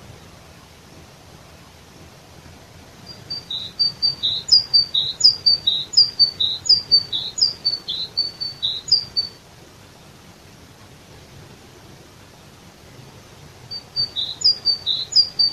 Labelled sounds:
Great Tit (Parus major)
- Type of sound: song